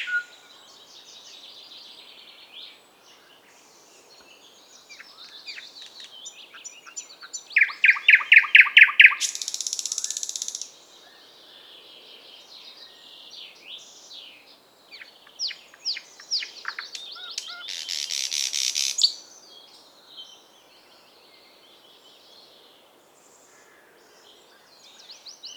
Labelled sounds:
Thrush Nightingale (Luscinia luscinia)
- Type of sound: song